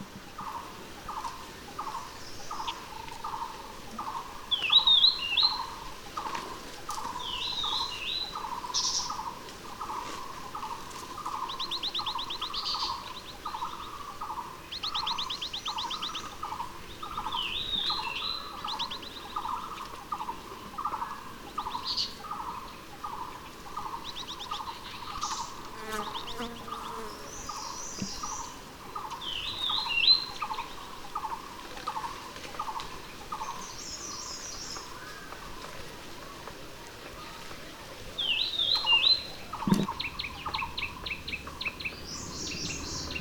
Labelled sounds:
Nepal Fulvetta (Alcippe nipalensis)
- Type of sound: song
- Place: Nokrek Area, India
- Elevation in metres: 1100
- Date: 2022-03-09 10:00
- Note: Could be some Actinodura app, one bird in the background